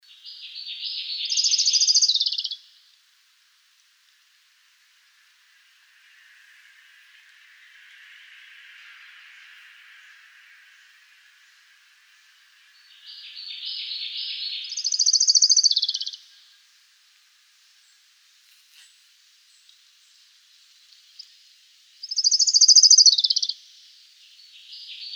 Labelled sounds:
Orange-crowned Warbler (Leiothlypis celata)
- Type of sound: song
- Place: Jackfish Lake Road, near Chetwynd, British Columbia, Canada
- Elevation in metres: 700
- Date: 2014-06-19 11:44
- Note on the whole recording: 1st recording of this individual; looking variously greenish to some yellow, with some brightness to the breast, not at all grayish or dull, perhaps orestera (not obviously celata); several intervals shortened